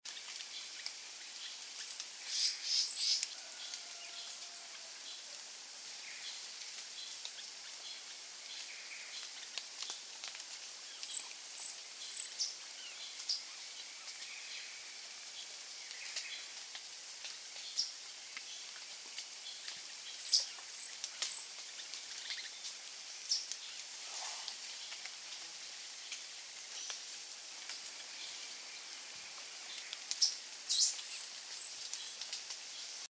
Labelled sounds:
Pectoral Sparrow (Arremon taciturnus)
- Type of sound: song
- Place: Reserva Biológica de Pedra Talhada, Quebrangulo, Alagoas, Brazil
- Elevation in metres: 600
- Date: 2014-07-18 6:16